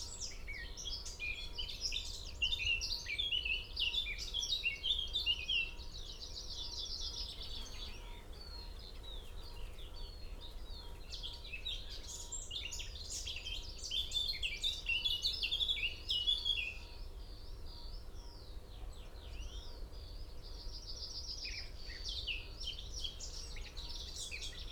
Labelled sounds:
Eurasian Blackcap (Sylvia atricapilla)
- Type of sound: song